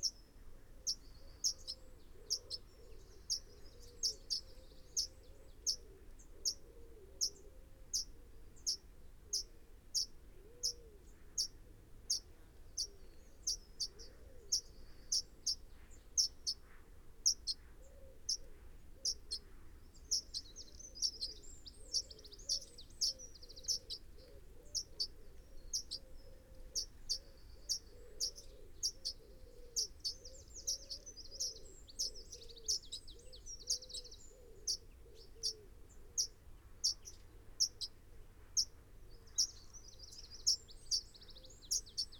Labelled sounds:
Yellowhammer (Emberiza citrinella)
- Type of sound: call